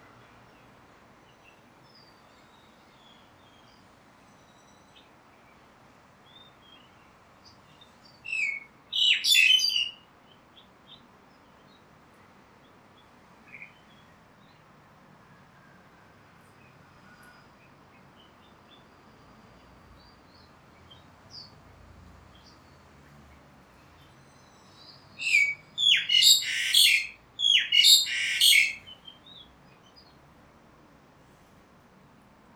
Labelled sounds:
Black-collared Starling (Gracupica nigricollis)
- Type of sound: song